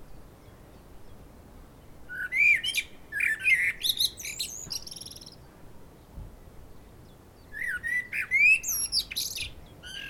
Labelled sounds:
Common Blackbird (Turdus merula)
- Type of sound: song